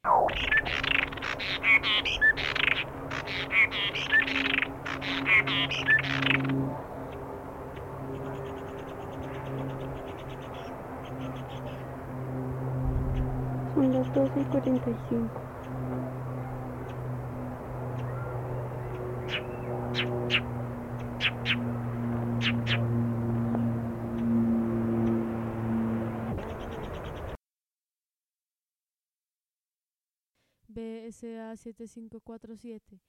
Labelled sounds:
Apolinar's Wren (Cistothorus apolinari)
- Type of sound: song
- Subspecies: apolinari
- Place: Humedal de Tibanica, Bosa, Bogotá D.C., Colombia
- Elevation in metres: 2546
- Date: 2000-06-01